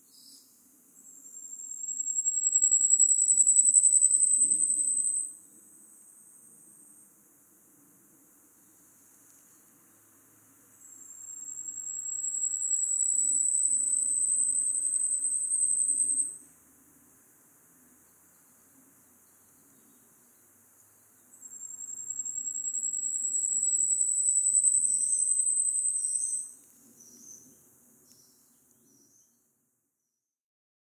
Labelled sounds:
Asian Stubtail (Urosphena squameiceps)
- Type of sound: song